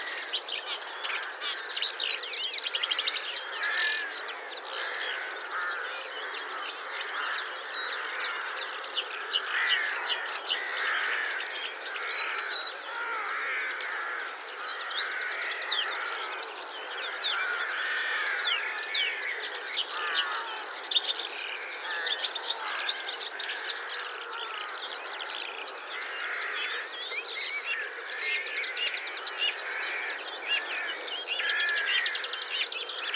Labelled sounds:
Marsh Warbler (Acrocephalus palustris)
- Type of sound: song